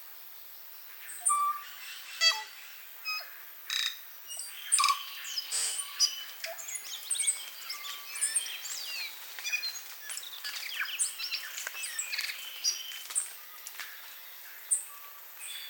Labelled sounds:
Tui (Prosthemadera novaeseelandiae)